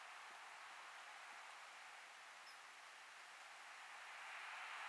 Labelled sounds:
Eurasian Coot (Fulica atra)
- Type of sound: nocturnal flight call
- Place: Waltenheim, Haut-Rhin, Grand Est, France
- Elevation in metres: 280
- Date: 2020-05-15 02:50